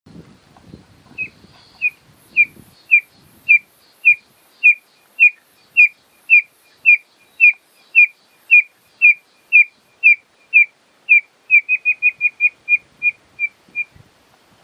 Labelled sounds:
Spotted Nothura (Nothura maculosa)
- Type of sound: song
- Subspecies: major
- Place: Santa Rita do Novo Destino, Goiás, Chácara Jayrson, Brazil
- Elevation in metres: 500
- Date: 2018-11-16 10:38